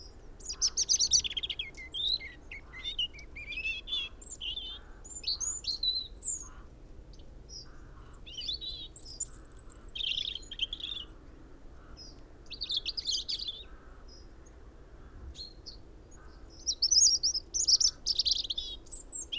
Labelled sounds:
European Robin (Erithacus rubecula)
- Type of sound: song, subsong
- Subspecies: melophilus
- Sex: male
- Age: adult
- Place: Ryedale District (near West Lutton), North Yorkshire, England, United Kingdom
- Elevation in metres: 90
- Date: 2022-01-26 08:28